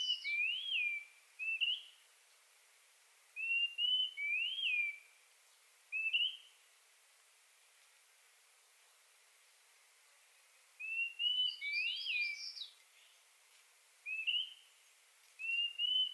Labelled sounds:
Greater Pewee (Contopus pertinax)